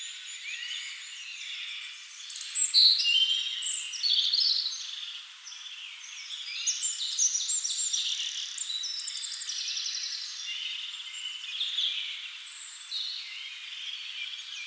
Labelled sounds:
Black Woodpecker (Dryocopus martius)
- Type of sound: song